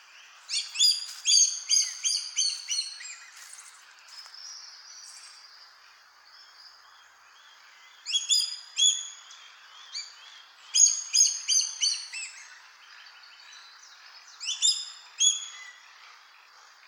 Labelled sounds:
Common Black Hawk (Buteogallus anthracinus)
- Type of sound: song